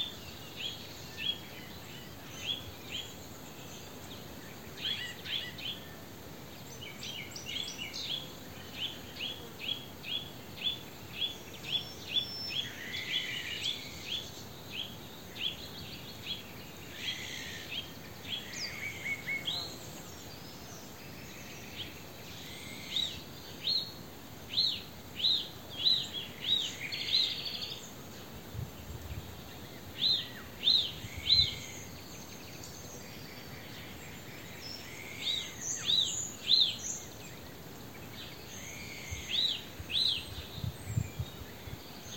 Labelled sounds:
Common Chaffinch (Fringilla coelebs)